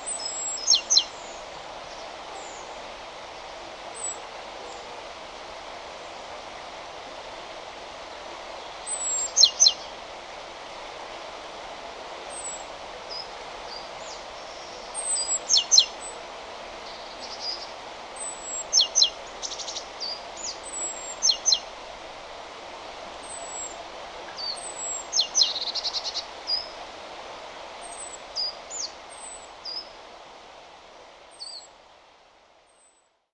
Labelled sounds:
Great Tit (Parus major)